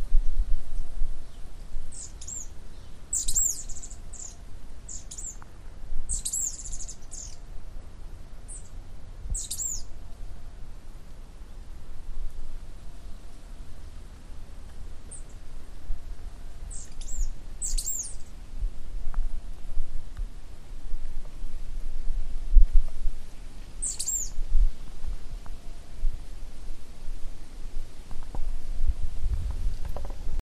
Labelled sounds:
Unstreaked Tit-Tyrant (Uromyias agraphia)
- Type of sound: call